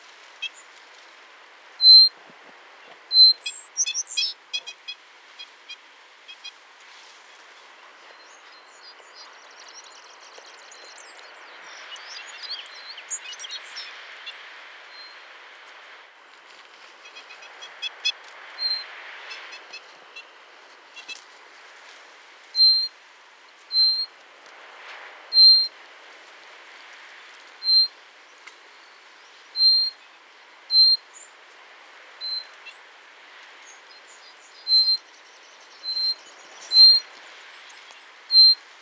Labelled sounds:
Corsican Finch (Carduelis corsicana)
- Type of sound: call, flight call, song
- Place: Ersa, Haute-Corse, Corsica, France
- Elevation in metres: 0
- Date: 2019-04-14 07:00